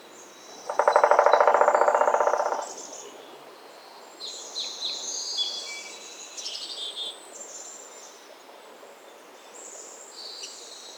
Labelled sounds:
Pileated Woodpecker (Dryocopus pileatus)
- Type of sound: drumming
- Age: adult
- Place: Thornton Creek Ravine, Seattle, King County, Washington, United States
- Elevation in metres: 60
- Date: 2020-04-19 8:24
- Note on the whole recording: Bird on top of a telephone pole just outside of wooded ravine. Would drum, then listen, then drum more. Pole needs to be replaced, top is nearly gone from Pileated drumming on it